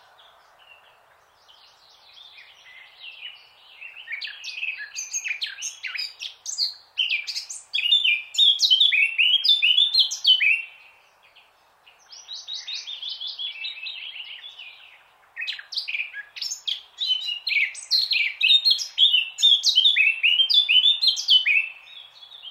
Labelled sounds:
Eurasian Blackcap (Sylvia atricapilla)
- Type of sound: song